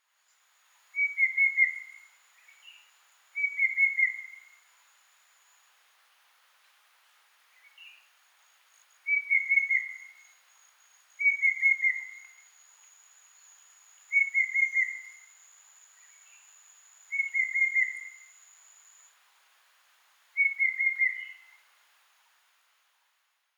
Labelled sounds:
Banded Bay Cuckoo (Cacomantis sonneratii)
- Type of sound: song
- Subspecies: sonneratii
- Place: Phou Phamarn Rock View Point, Phou Hin Poun NPA, Khammouane, Laos
- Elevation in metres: 480
- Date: 2022-02-28 17:45